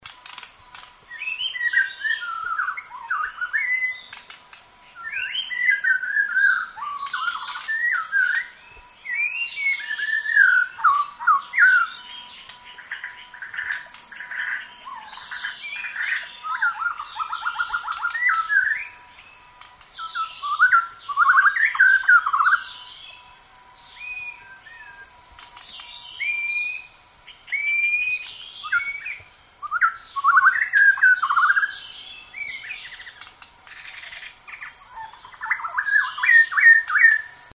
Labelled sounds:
White-crowned Shama (Copsychus stricklandii)
- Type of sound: song
- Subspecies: stricklandii
- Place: Danum Valley Field Centre, Danum Valley, Sabah, Borneo, Malaysia
- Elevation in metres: 160
- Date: 2008-06-26